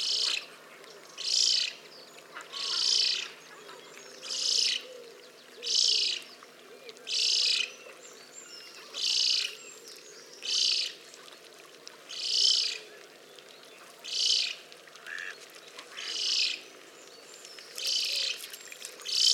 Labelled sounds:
Eurasian Spoonbill (Platalea leucorodia)
- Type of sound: call